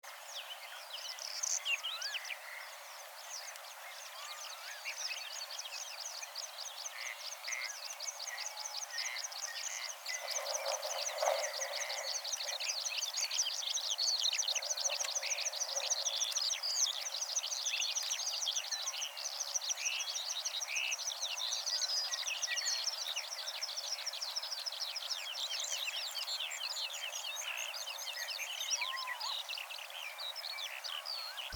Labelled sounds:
Meadow Pipit (Anthus pratensis)
- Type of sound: song
- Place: Khvadukasy, Krasnochetayskiy rayon, Chuvashia, Russian Federation
- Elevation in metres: 70
- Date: 2016-05-31 03:00